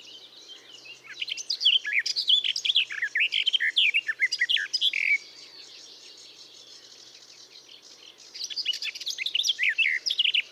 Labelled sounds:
Garden Warbler (Sylvia borin)
- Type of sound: song